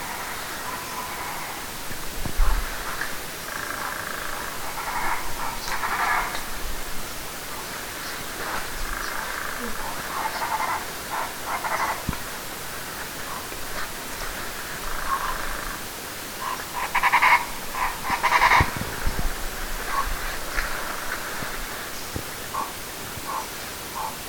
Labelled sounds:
Colombian Chachalaca (Ortalis columbiana)
- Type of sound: song